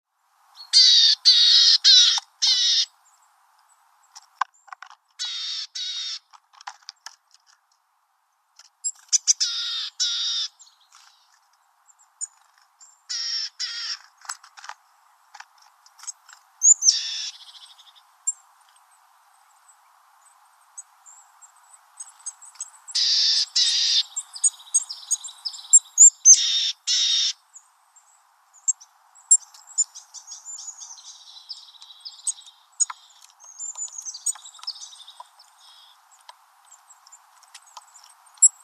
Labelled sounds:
Willow Tit (Poecile montanus)
- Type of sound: call
- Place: Saunja, Noarootsi Parish, Lääne maakond, Estonia
- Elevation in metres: 0
- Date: 2017-01-22 09:00
- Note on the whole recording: Foraging on and around nest White-tailed eagle. Recorded from webcam White-tailed eagle (Merikotkas), Saunja bay, Lääne County, Estonia